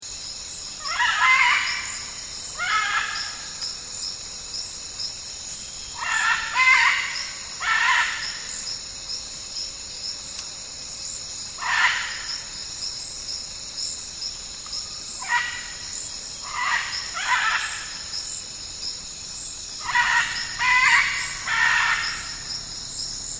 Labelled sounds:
Scarlet Macaw (Ara macao)
- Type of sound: song
- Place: Sachavacayoc Lodge, Tambopata, Peru
- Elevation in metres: 270
- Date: 2003-10-11 7:00
- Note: part of longer series. cries from a group